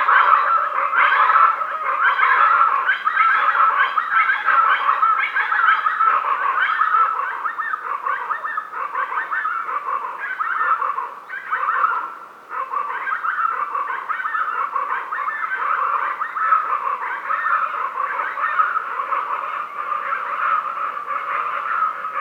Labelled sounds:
Plain Chachalaca (Ortalis vetula)
- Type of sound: song